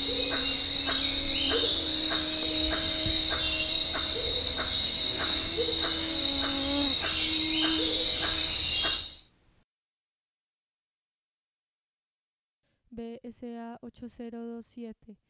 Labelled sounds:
White-throated Toucanet (Aulacorhynchus albivitta)
- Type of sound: song